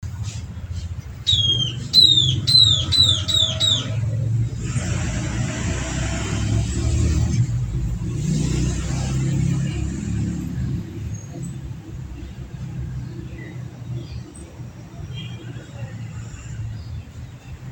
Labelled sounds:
Southern Beardless Tyrannulet (Camptostoma obsoletum)
- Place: Los Esteros (near Manta), Manta, Manabí, Ecuador
- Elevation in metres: 20
- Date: 2022-08-31 07:57